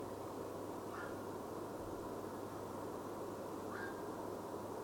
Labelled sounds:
Black-crowned Night Heron (Nycticorax nycticorax)
- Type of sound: flight call, nocturnal flight call
- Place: Coudray, Mayenne, Pays de la Loire, France
- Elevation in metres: 70
- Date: 2021-03-27 23:00